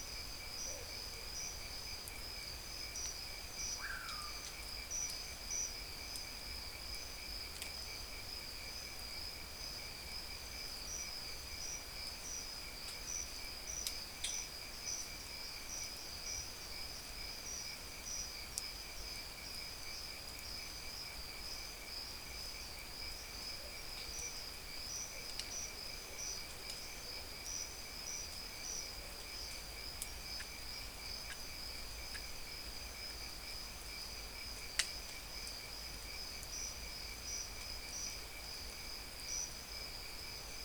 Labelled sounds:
Ocellated Poorwill (Nyctiphrynus ocellatus)
- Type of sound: song